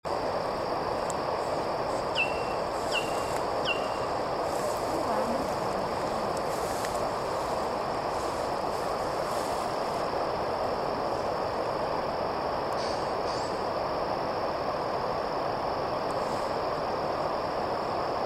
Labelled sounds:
Magnificent Bird-of-paradise (Diphyllodes magnificus)
- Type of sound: call, song, voices
- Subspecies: chrysopterus
- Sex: male
- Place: Anji Valley nr Mt Hagen Enga province, Papua New Guinea
- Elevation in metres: 2000
- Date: 2014-04-16 07:00
- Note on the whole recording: This is the usual "chig" contact call of this species, plus a song of the male near the end and some clicks made by the same bird